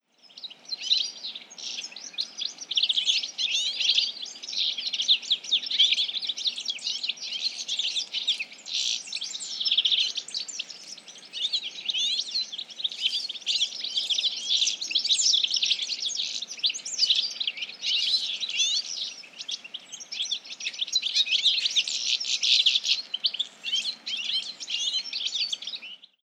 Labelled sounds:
European Goldfinch (Carduelis carduelis)
- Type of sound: song
- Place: Umeå stad, Västerbottens län, Sweden
- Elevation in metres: 10
- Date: 2022-01-31 13:00